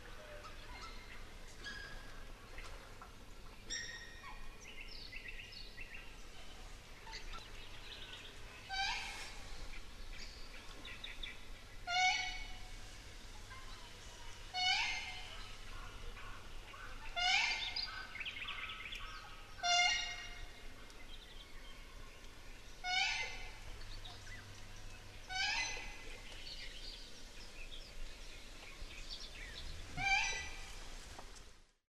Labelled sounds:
Australasian Swamphen (Porphyrio melanotus)
- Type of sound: call
- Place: Murray Valley National Park--Gulpa Creek Reed Beds, New South Wales, Australia
- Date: 2023-10-15 16:00